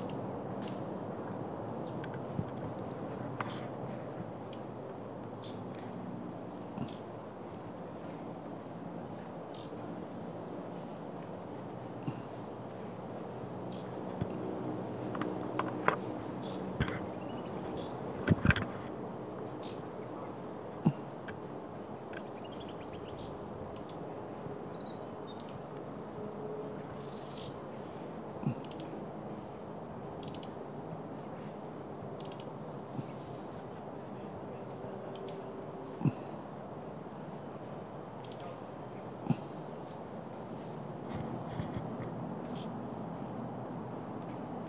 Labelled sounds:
Mugimaki Flycatcher (Ficedula mugimaki)
- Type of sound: call